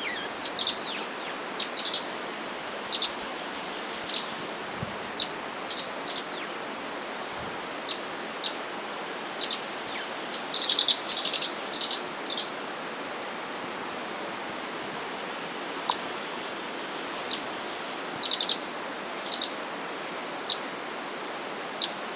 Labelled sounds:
Spot-winged Antbird (Myrmelastes leucostigma)